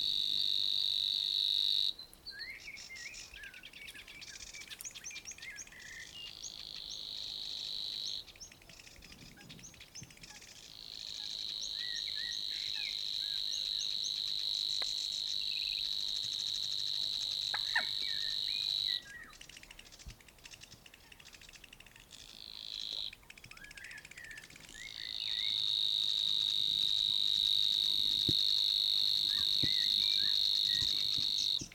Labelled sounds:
Savi's Warbler (Locustella luscinioides)
- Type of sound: song